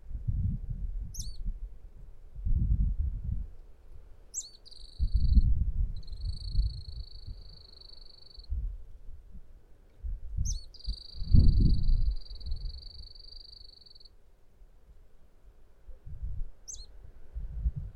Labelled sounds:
Straneck's Tyrannulet (Serpophaga griseicapilla)